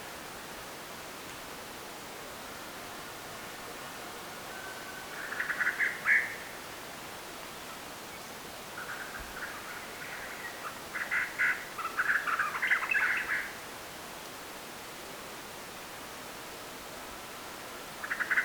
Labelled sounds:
Little Greenbul (Eurillas virens)